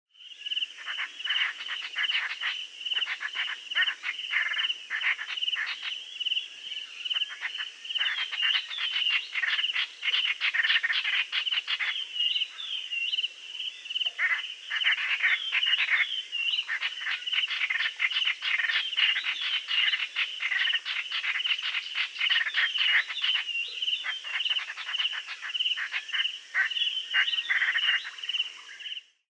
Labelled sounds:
Terrestrial Brownbul (Phyllastrephus terrestris)